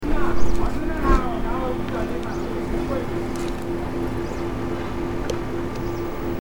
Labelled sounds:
Greenish Warbler (Phylloscopus trochiloides)
- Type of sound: call
- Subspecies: viridanus
- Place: Munnar, Kerala, India
- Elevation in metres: 1500
- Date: 2010-01-14